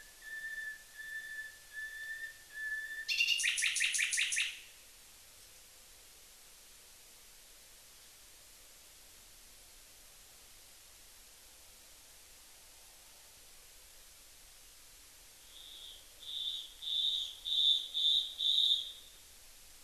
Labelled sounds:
Common Nightingale (Luscinia megarhynchos)
- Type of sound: song